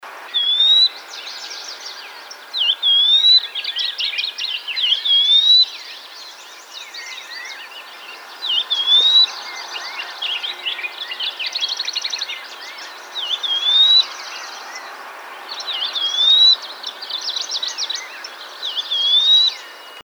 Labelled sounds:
Rufous-tailed Babbler (Moupinia poecilotis)
- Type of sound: call
- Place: Erlangshan, Sichuan, China
- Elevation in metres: 2300
- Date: 2014-06-03 08:21